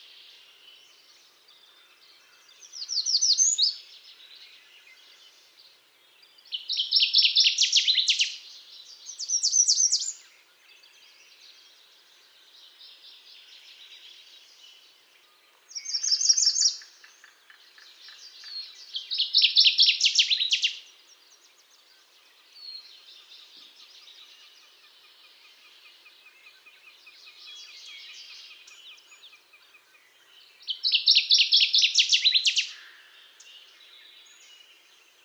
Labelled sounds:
Northern Waterthrush (Parkesia noveboracensis)
- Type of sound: song